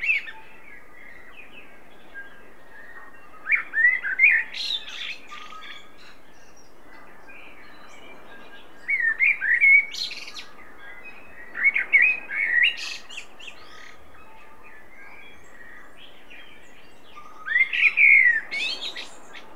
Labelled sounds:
Common Blackbird (Turdus merula)
- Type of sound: song